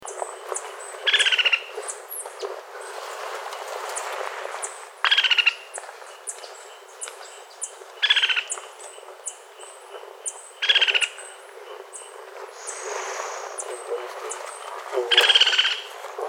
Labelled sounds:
Crimson-mantled Woodpecker (Colaptes rivolii)
- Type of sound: song
- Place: Recinto 23 de Junio, Pichincha, Ecuador
- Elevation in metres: 1100
- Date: 2014-07-04 07:30